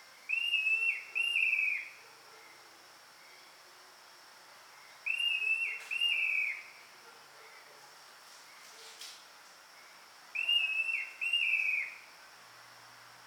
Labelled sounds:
Montane Nightjar (Caprimulgus poliocephalus)
- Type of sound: song